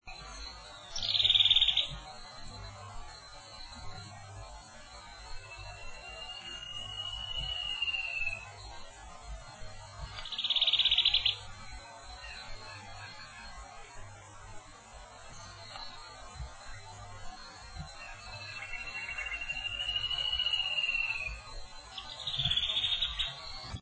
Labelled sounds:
Lesser Woodcreeper (Xiphorhynchus fuscus)
- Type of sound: call, song
- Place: Parque Provincial Moconá, San Pedro, Misiones, Argentina
- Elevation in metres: 320
- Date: 2007-01-15 06:00